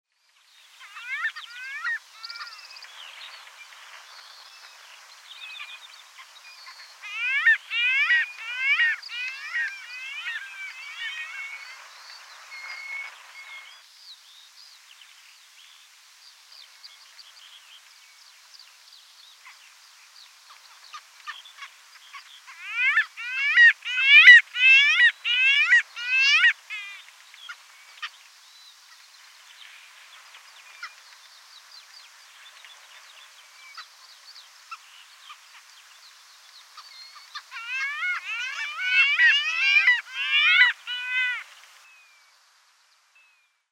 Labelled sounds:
Parasitic Jaeger (Stercorarius parasiticus)
- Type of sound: call
- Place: Lewis, United Kingdom
- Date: 2002-06-14